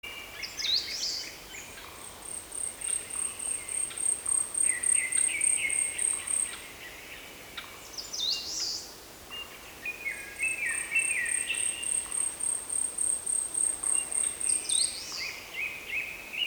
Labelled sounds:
Asian Stubtail (Urosphena squameiceps)
- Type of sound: song
- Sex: male
- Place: Mikhaylovskiy rayon, Primorskiy kray, Russian Federation
- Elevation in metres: 260
- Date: 2015-04-28 08:00